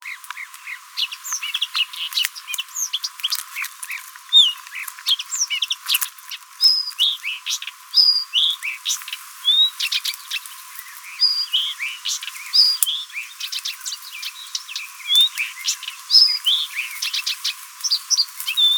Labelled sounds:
Blyth's Reed Warbler (Acrocephalus dumetorum)
- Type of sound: song
- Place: Cheboksary, gorod Cheboksary, Республика Чувашская - Чувашия, Russian Federation
- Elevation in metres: 190
- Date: 2016-05-14 10:00